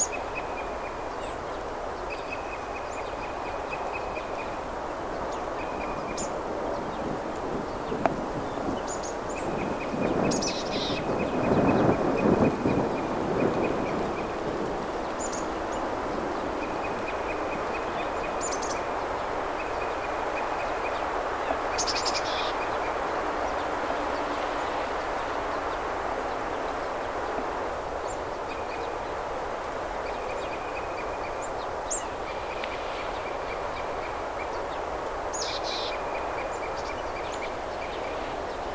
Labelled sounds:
Red Crossbill (Loxia curvirostra)
- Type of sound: call